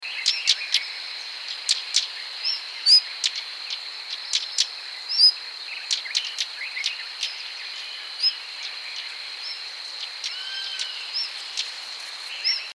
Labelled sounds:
African Stonechat (Saxicola torquatus)
- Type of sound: call
- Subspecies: promiscuus
- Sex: female, male
- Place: Malawi - Luwawa Forest Lodge area, Mzimba, Northern Region, Malawi
- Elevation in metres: 1600
- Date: 2015-11-29 06:09
- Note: Same pair as on XC311679